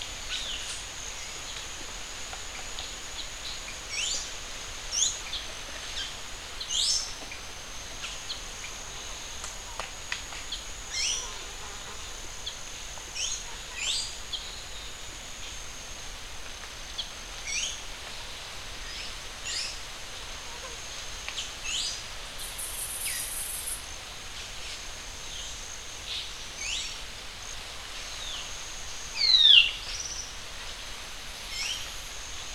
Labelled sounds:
Crimson-hooded Manakin (Pipra aureola)
- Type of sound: song